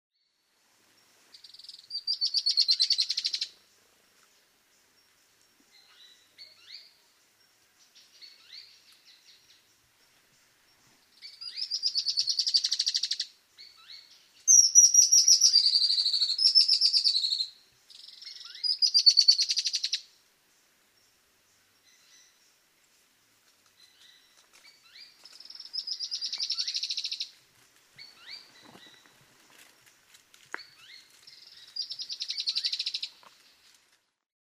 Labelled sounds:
White-browed Spinetail (Hellmayrea gularis)
- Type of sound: song
- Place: Chamicero del Perijá Proaves Reserve, Cesar, Colombia
- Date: 2021-11-12 06:30